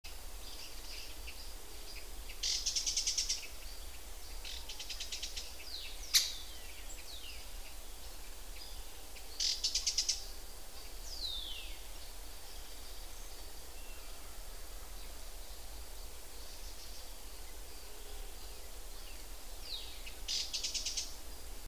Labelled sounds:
Sardinian Warbler (Curruca melanocephala)
- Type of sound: call
- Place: arroyo algarbe, hinojos, huelva, andalucía, Spain
- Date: 2016-09-20